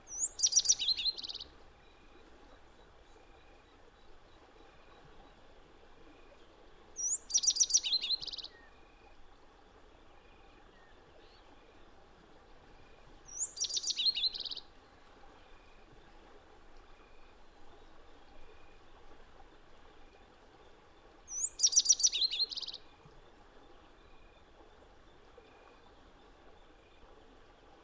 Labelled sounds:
Oaxaca Sparrow (Aimophila notosticta)
- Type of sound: song
- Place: San Augustin Etla, camino al bosque, Mexico
- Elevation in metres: 1900
- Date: 2015-07-07 08:30
- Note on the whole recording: wildtronics. the bird you heard it's the one you see